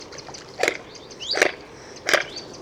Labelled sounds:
Mute Swan (Cygnus olor)
- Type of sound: call
- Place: Herblay, Val-d'Oise, Île-de-France, France
- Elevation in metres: 20
- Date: 2020-11-29 08:00